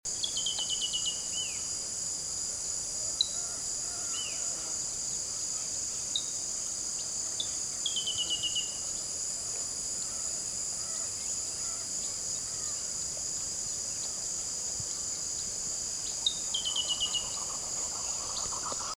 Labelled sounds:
Grey-breasted Crake (Laterallus exilis)
- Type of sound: call
- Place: Caño Lagunilla - Morelia, Caquetá, Colombia
- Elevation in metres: 240
- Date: 2021-12-12 17:00